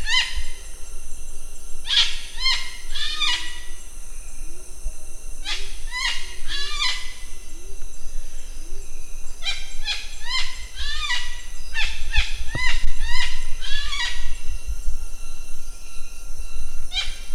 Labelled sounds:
Solomons Cockatoo (Cacatua ducorpsii)
- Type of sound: call
- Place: Road below Imbu Rano Lodge, Kolombangara, New Georgia Group, Western Province, Solomon Islands
- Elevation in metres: 260
- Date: 2012-07-15 14:30